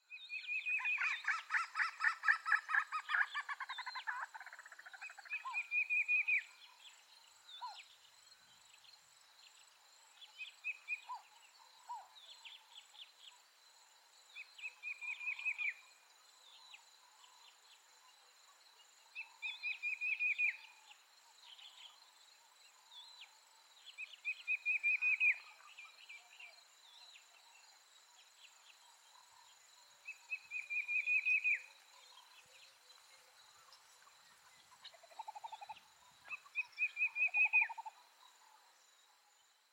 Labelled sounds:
Western Plantain-eater (Crinifer piscator)
- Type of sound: call, song
- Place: Nsele, Kinshasa, Congo (Democratic Republic)
- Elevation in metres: 280
- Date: 2016-05-29 08:00